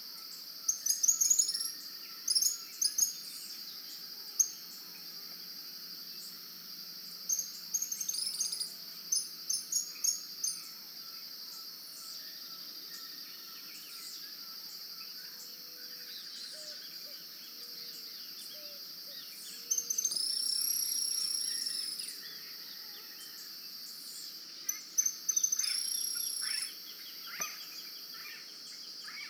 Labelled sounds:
Cattle Tyrant (Machetornis rixosa)
- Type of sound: song